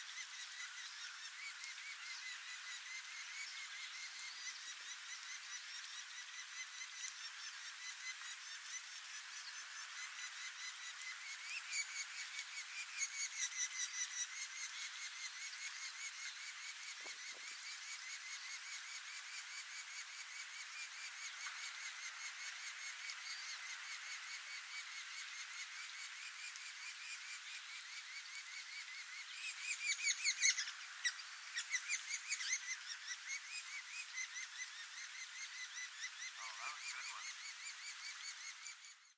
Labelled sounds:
Red-breasted Sapsucker (Sphyrapicus ruber)
- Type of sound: begging call